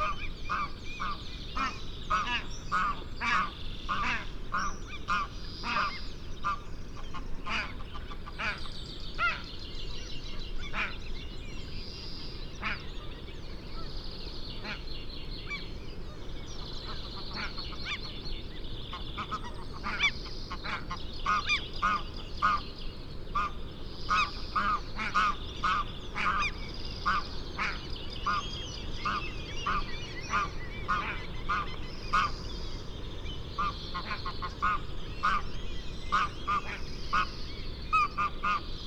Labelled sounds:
Greylag Goose (Anser anser)
- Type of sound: call